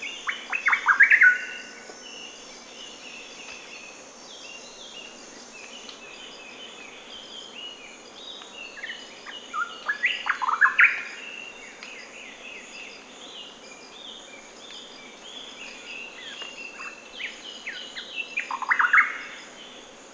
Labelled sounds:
Eastern Nicator (Nicator gularis)
- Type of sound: song